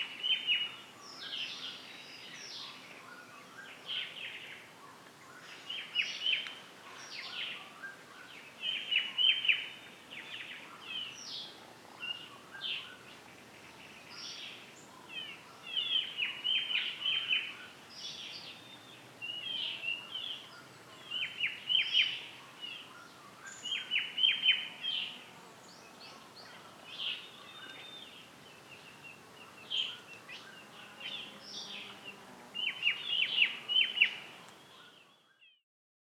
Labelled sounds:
Himalayan Shrike-babbler (Pteruthius ripleyi)
- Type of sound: song